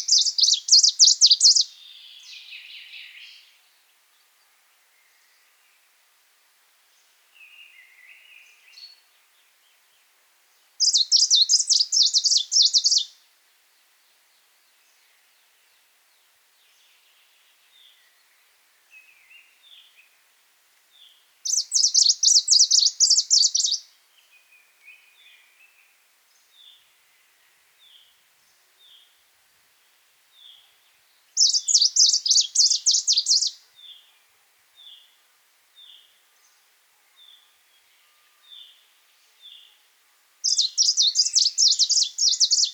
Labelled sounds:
Green Warbler (Phylloscopus nitidus)
- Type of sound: song